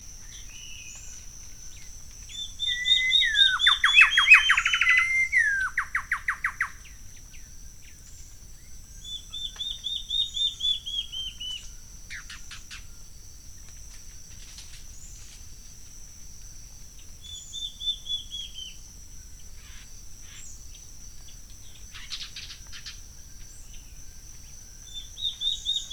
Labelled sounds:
Coraya Wren (Pheugopedius coraya)
- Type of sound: call, song
- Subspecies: herberti
- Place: Carajás, Aguas Claras area, Pará, Brazil
- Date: 2005-01-11 10:00
- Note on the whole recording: ID certainty 100%. (Archiv. tape 352 side A track 4 seq. A)